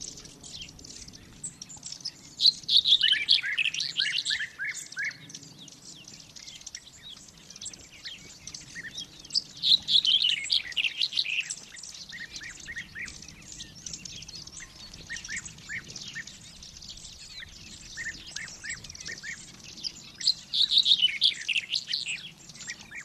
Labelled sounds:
Red-headed Bunting (Emberiza bruniceps)